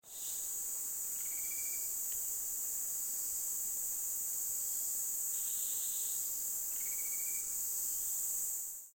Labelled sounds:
Zimmer's Tody-Tyrant (Hemitriccus minimus)
- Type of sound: song
- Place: Brazil Borba, Amazonas, Brazil
- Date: 2009-07-19